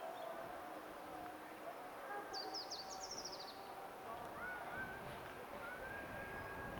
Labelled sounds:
Short-toed Treecreeper (Certhia brachydactyla)
- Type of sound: song
- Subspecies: mauritanica
- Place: Igunane, Al Haouz, Marrakech-Safi, Morocco
- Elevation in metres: 1600
- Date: 2022-03-04 13:30